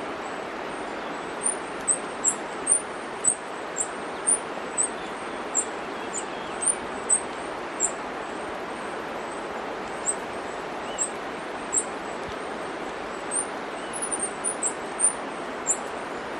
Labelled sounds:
Grey-chinned Hermit (Phaethornis griseogularis)